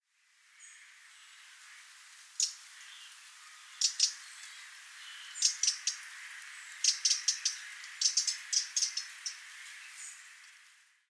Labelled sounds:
Eurasian Wren (Troglodytes troglodytes)
- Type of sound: call
- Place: Meinerswijk, Arnhem, Gelderland, Netherlands
- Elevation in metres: 0
- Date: 2016-10-23 17:17